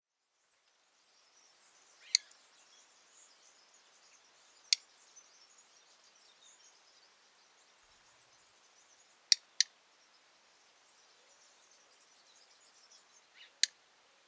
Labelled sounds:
Black Redstart (Phoenicurus ochruros)
- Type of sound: call
- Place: Valle del Guadiato (near Villaviciosa de Córdoba), Córdoba, Andalucía, Spain
- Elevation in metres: 320
- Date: 2023-11-19